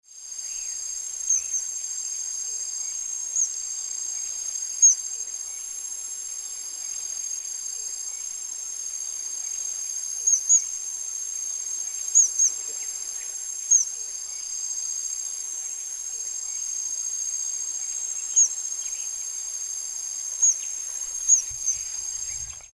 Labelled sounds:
Black-crowned Waxbill (Estrilda nonnula)
- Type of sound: call
- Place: Ruhija, Bwindi Impenetrable Forest, Kisoro, Western Region, Uganda
- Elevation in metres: 2400
- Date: 2015-02-26 14:36
- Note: One individual calling from the edge of dense grass. Habitat: primary montane forest, secondary growth forest